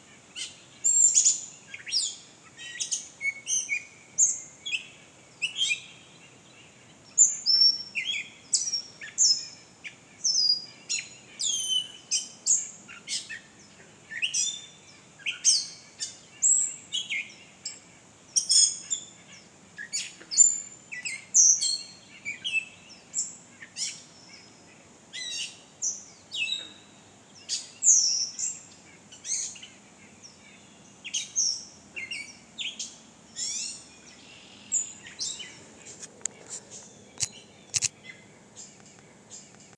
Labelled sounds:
Grey Catbird (Dumetella carolinensis)
- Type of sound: song